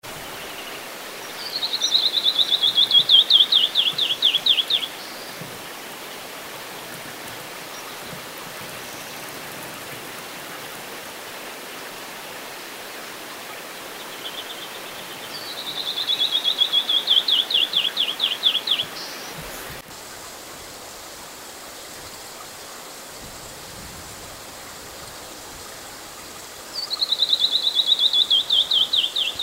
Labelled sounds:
Canyon Wren (Catherpes mexicanus)
- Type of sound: song
- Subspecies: conspersus
- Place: Cottonwood Canyon, Comanche Grasslands, Baca County, Colorado, United States
- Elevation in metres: 1600
- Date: 2010-04-23
- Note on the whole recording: One bird along the cliff face above a small creek